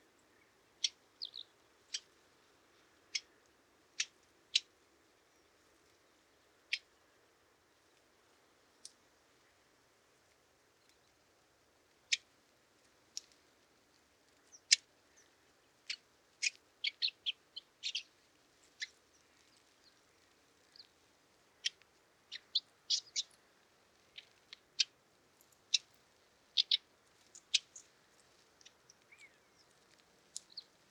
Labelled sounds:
Sedge Warbler (Acrocephalus schoenobaenus)
- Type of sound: call, subsong
- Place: Aérodrome de Toussus-le-Noble (near Toussus-le-Noble), Yvelines, Île-de-France, France
- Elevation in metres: 150
- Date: 2022-08-20 07:00